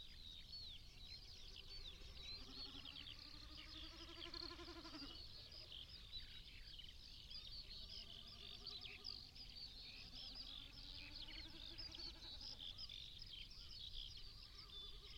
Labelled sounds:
Common Snipe (Gallinago gallinago)